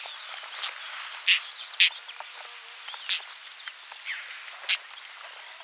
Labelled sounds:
Western Black-eared Wheatear (Oenanthe hispanica)
- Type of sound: call, dry call
- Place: Tudela (near Ablitas), Navarra, Navarra, Spain
- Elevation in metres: 380
- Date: 2018-07-03 07:00